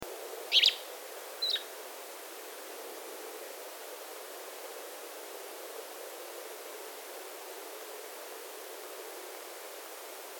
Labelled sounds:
American Grey Flycatcher (Empidonax wrightii)
- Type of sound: song
- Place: Hovenweep Canyon, Montezuma County, Colorado, United States
- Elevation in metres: 2000
- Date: 2007-04-14 09:00